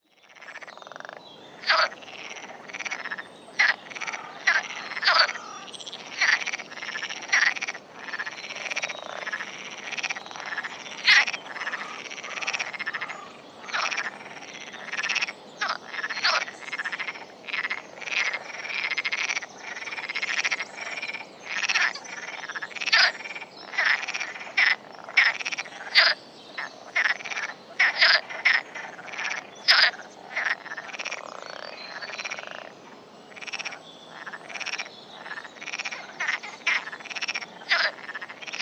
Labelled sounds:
Iberian Green Frog (Pelophylax perezi)
- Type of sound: advertisement call, territorial call
- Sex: male
- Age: adult
- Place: Sisalde, Ames, A Coruña, Galicia, Spain
- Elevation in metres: 30
- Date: 2024-03-23 09:30
- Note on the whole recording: Chorus of songs from several males on a flooded ditch